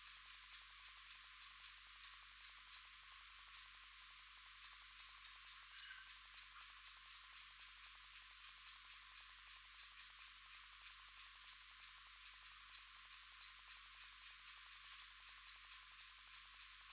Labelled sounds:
Uromenus maroccanus
- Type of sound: calling song